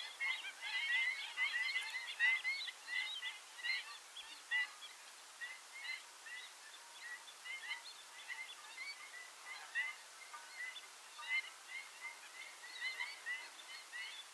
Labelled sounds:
Black-winged Stilt (Himantopus himantopus)
- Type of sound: flight call